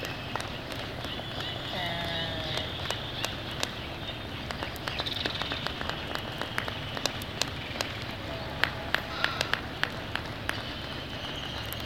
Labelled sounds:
Laysan Albatross (Phoebastria immutabilis)